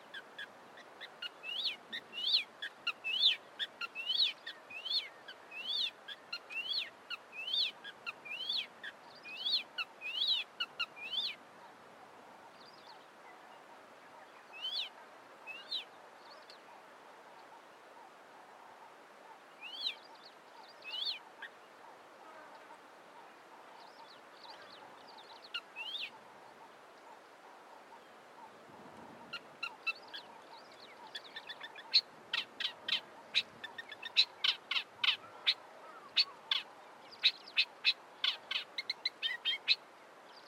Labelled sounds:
African Reed Warbler (Acrocephalus baeticatus)
- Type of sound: song